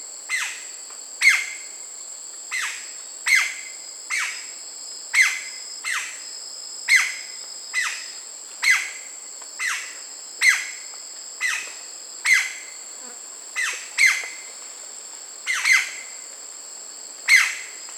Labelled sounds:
White-bellied Woodpecker (Dryocopus javensis)
- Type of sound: call